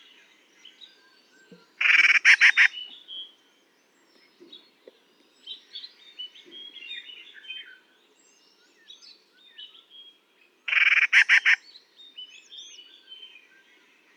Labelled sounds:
Grey Treepie (Dendrocitta formosae)
- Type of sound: call
- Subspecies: sinica
- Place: Pak Sha O, Sai Kung District, New Territories, Hong Kong, China
- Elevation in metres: 70
- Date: 2020-04-14 07:30
- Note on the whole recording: Evergreen secondary broadleaf forest, perched. Normalised, 8dB NR